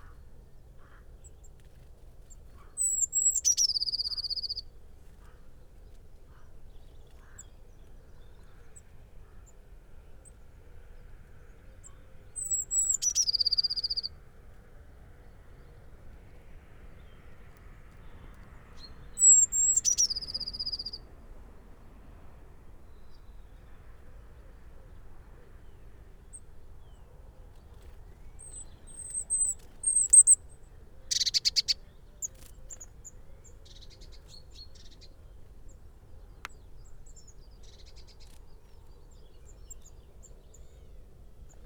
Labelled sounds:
Eurasian Blue Tit (Cyanistes caeruleus)